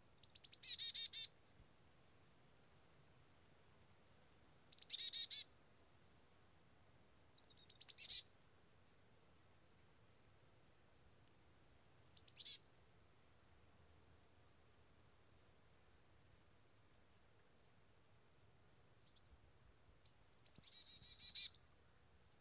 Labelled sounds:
Carolina Chickadee (Poecile carolinensis)